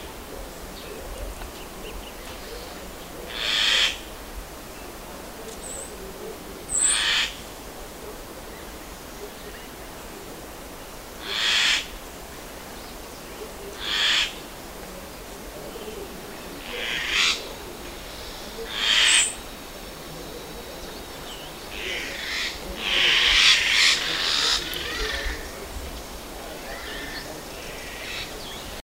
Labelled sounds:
Black-headed Jay (Garrulus lanceolatus)
- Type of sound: call